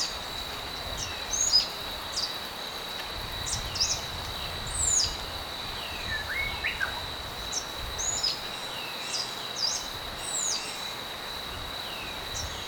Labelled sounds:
White-naped Brushfinch (Atlapetes albinucha)
- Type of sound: dawn song